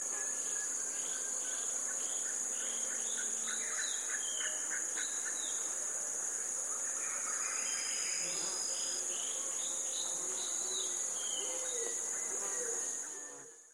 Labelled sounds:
West African Batis (Batis occulta)
- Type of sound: song
- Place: Forêt classée du Mont Tonkoui, Man, Montagnes District, Ivory Coast
- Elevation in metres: 1100
- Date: 2022-01-26 10:30